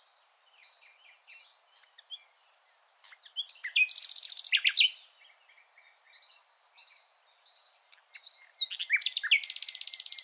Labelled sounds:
Common Nightingale (Luscinia megarhynchos)
- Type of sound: song